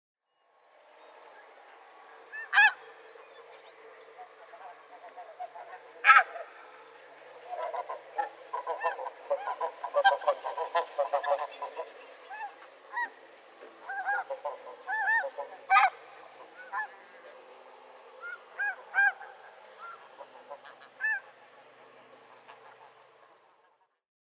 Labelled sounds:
Snow Goose (Anser caerulescens)
- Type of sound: flight call
- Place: Vendel Road, Salton Sea NWR, Brawley, Imperial County, California, United States
- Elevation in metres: -70
- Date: 2013-03-13 10:50
- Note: small flock flying over field